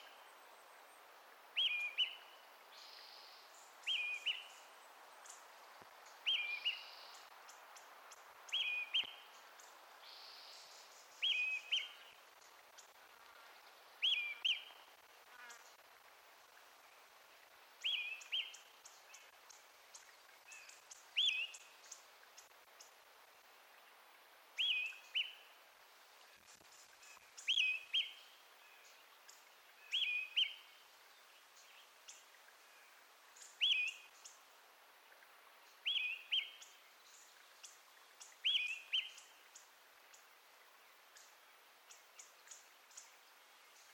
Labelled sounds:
Olive-sided Flycatcher (Contopus cooperi)
- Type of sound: song